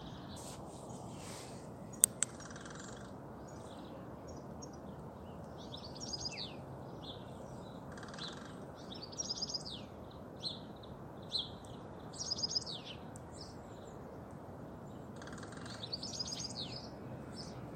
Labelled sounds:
Great Spotted Woodpecker (Dendrocopos major)
- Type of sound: drumming